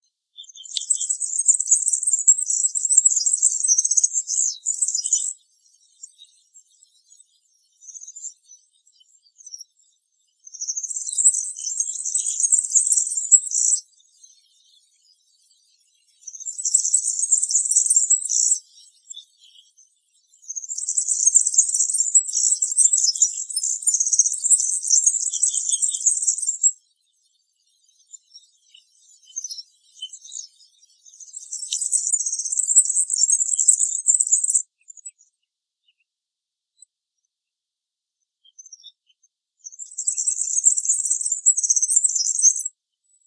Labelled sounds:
European Serin (Serinus serinus)
- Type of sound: flight call, song
- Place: Port-la-Nouvelle, Aude, Languedoc-Roussillon, France
- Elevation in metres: 10
- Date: 2013-06-07 10:00